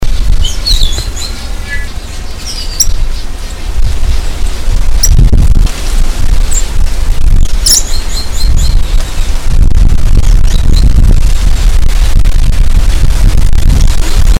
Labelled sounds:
Buffy Hummingbird (Leucippus fallax)
- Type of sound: song
- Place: Cabo de la Vela (Guajira), Colombia
- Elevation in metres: 50
- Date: 2005-07-26 08:00